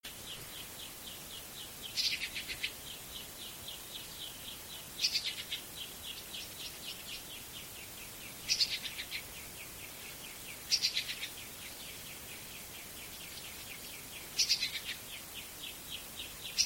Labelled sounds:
Grey-breasted Spiderhunter (Arachnothera modesta)
- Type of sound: call, song
- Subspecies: concolor
- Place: Mount Kerinci, West Sumatra, Sumatra, Indonesia
- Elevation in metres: 2100
- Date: 2015-02-26 10:00